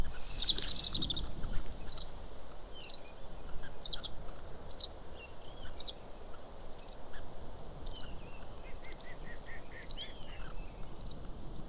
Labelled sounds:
White Wagtail (Motacilla alba)
- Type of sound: call, flight call
- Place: La Faute-sur-Mer, Vendée, Pays de la Loire, France
- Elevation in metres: 0
- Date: 2020-01-11 16:30